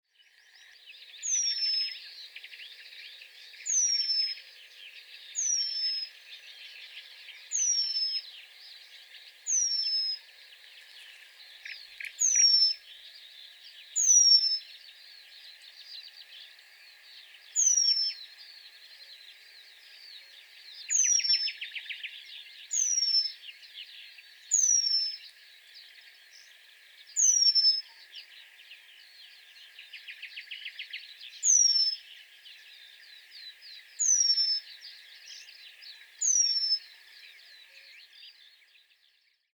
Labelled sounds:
Eurasian Penduline Tit (Remiz pendulinus)
- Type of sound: call
- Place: Gmina Wiśniewo (near Bogurzynek), Mława County, Masovian Voivodeship, Poland
- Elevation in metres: 110
- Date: 2014-06-03 11:30